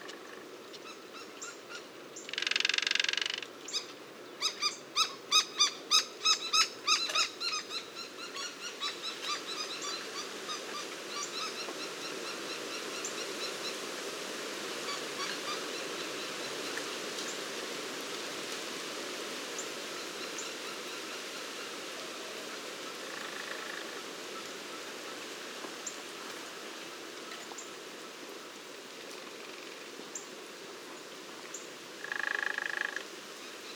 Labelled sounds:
Ladder-backed Woodpecker (Dryobates scalaris)
- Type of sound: drumming